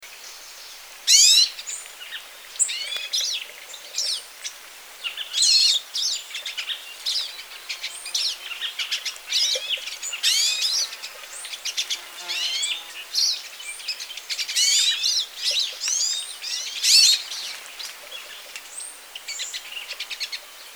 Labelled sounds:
Black-headed Siskin (Spinus notatus)
- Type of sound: call
- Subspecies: forreri
- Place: NE slope Volcan de Fuego, Jalisco, Mexico
- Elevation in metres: 1900
- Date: 2015-04-06 10:17